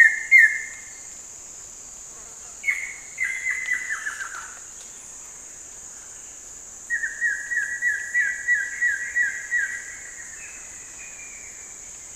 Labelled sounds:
Goeldi's Antbird (Percnostola goeldii)